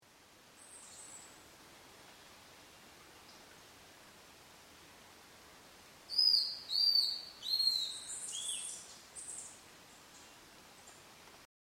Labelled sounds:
Tawny-throated Leaftosser (Sclerurus mexicanus)
- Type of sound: song
- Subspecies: mexicanus
- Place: Parque Nacional La Tigra (Jutiapa Centro de Visitantes), Francisco Morazan, Honduras
- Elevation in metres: 1900
- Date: 2013-10-18 06:30
- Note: As indicated by name of soundfile, originally thought to be the song of the Spotted Woodcreeper